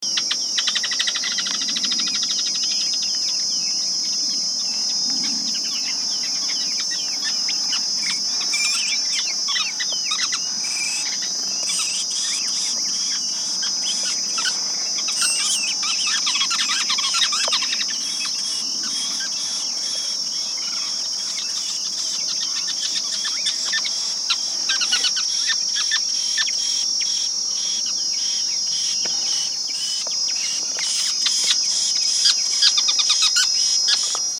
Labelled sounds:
Sociable Weaver (Philetairus socius)
- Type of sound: begging call, call
- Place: Benfontijn Gamereserve, Lejweleputswa, Free State, South Africa
- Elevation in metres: 1200
- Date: 2013-01-18